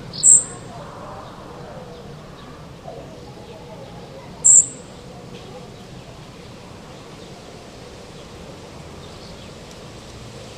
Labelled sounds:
Spotted Flycatcher (Muscicapa striata)
- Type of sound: call